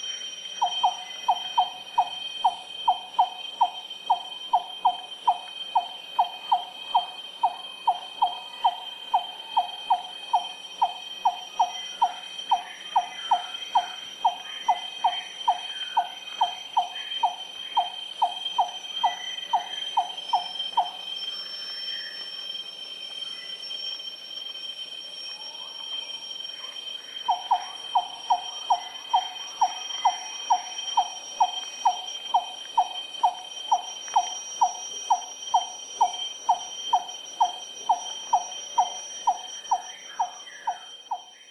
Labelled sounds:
Red-throated Barbet (Psilopogon mystacophanos)
- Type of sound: song